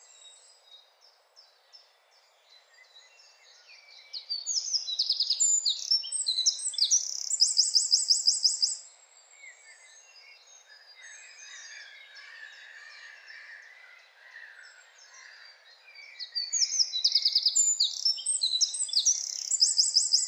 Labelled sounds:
Eurasian Wren (Troglodytes troglodytes)
- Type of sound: song